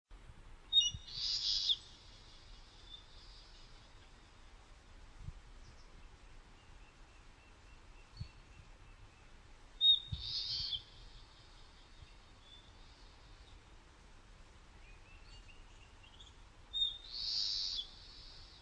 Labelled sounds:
Ochre-rumped Antbird (Drymophila ochropyga)
- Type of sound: song
- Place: Itatiaia NP, RJ (Trilha tres Picos), Brazil
- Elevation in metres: 2300
- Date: 2000-07-22 10:00